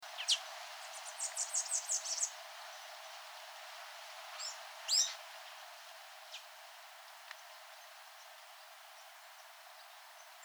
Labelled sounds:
Bananaquit (Coereba flaveola)
- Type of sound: song
- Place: Parna Caparaó, Alto Caparaó, Minas Gerais, Brazil
- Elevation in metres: 2197
- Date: 2016-10-29 13:30